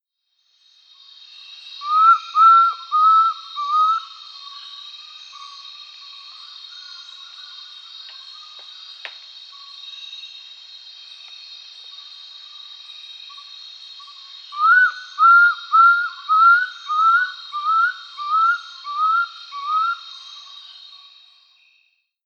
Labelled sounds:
Oriental Bay Owl (Phodilus badius)
- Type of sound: song
- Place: nr. Lesan Protection Forest, Kabupaten Berau, Kalimantan Timur, Indonesia
- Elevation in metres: 90
- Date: 2019-07-15 20:00